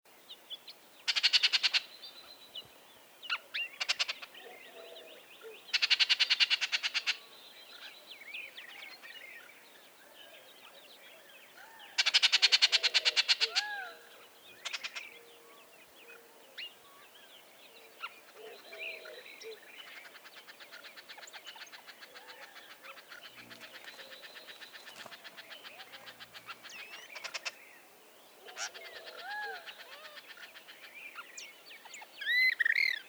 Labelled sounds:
Bullock's Oriole (Icterus bullockii)
- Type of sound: rattle
- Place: Portal, Arizona, United States
- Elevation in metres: 1400
- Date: 2009-05-13 04:46
- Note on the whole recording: standard rattles at dawn interspersed with a few calls and song phrases; another bird in the background